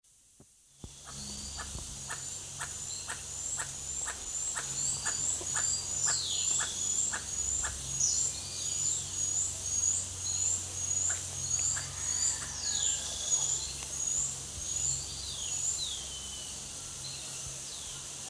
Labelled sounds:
Moustached Puffbird (Malacoptila mystacalis)
- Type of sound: song
- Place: Laguna de Pedro Palo, Tena, Cundinamarca, Colombia
- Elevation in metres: 2150
- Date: 2000-04-15 08:00
- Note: Also Aulacorhynchus prasinus